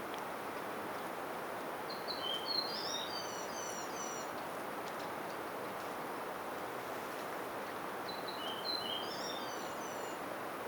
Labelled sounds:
Grey-cheeked Fulvetta (Alcippe morrisonia)
- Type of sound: song